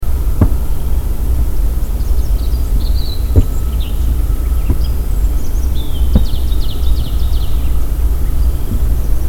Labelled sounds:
Ovenbird (Seiurus aurocapilla)
- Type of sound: song, song flight
- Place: Wood Buffalo (near Fort McMurray), Division No. 16, Alberta, Canada
- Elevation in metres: 260
- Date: 2013-06-24 22:00